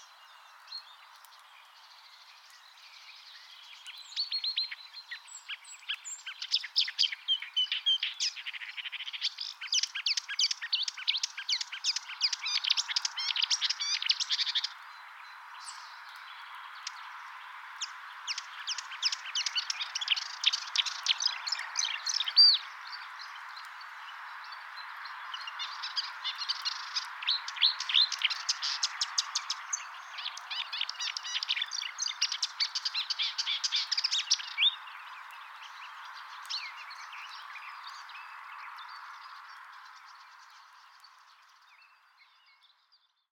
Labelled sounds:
Marsh Warbler (Acrocephalus palustris)
- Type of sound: song